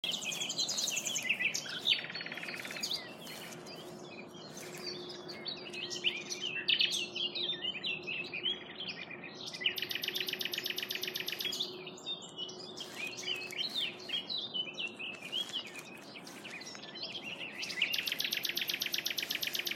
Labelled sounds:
Common Nightingale (Luscinia megarhynchos)
- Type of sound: song
- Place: Diest, Vlaams-Brabant, Vlaanderen, Belgium
- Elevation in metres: 20
- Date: 2018-05-07 06:00